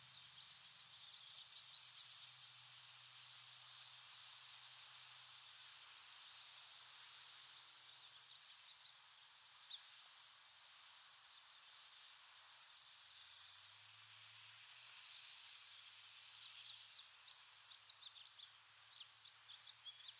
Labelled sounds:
Grasshopper Sparrow (Ammodramus savannarum)
- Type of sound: song